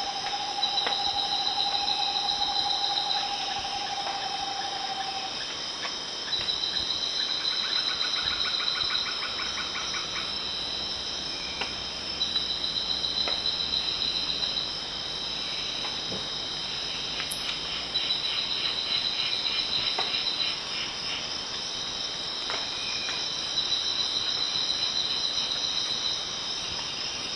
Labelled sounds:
Black-capped Screech Owl (Megascops atricapilla)
- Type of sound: song